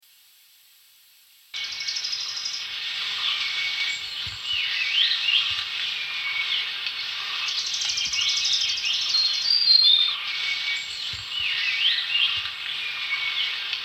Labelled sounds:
Yellow-billed Nuthatch (Sitta solangiae)
- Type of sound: song
- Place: Tuyen Lam, Vietnam
- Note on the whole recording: quiet sti-ti-ti-ti-ti-ti is song